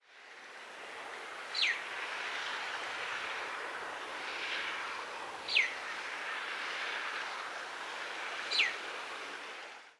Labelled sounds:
Tawny Antpitta (Grallaria quitensis)
- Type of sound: call
- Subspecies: quitensis
- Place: Distrito Metropolitano de Quito, Pichincha, Ecuador
- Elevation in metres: 4000
- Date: 2015-02-18 13:00
- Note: Sennheiser ME66 + K6 + FEL 3.5 MX + Sony PCM-M10; lo-cut filter (1500Hz, 6dB) and fade in/fade out with Audacity